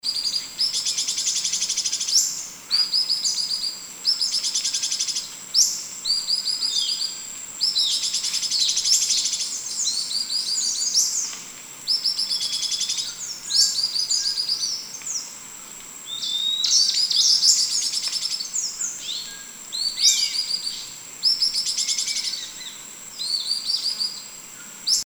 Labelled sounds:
White-lored Tyrannulet (Ornithion inerme)
- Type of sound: canto
- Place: Trilha do Rio Parauapebas - Carajás, Parauapebas-PA, Pará, Brazil
- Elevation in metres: 165
- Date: 2017-04-04 10:25